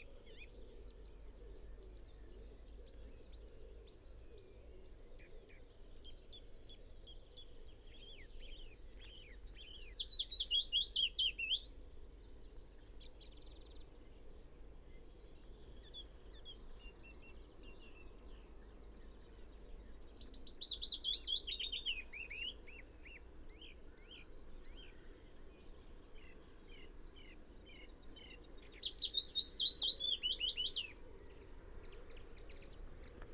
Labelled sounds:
Willow Warbler (Phylloscopus trochilus)
- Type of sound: song